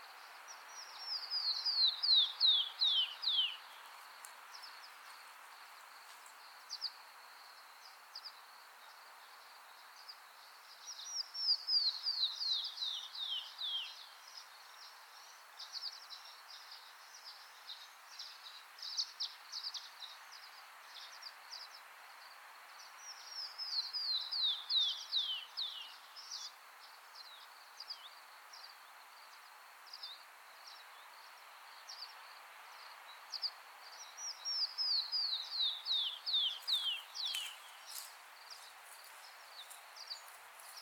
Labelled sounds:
Canyon Wren (Catherpes mexicanus)
- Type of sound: song